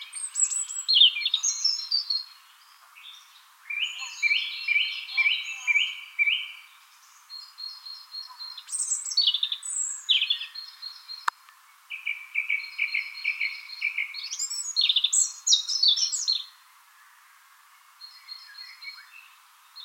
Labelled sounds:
Song Thrush (Turdus philomelos)
- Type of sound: song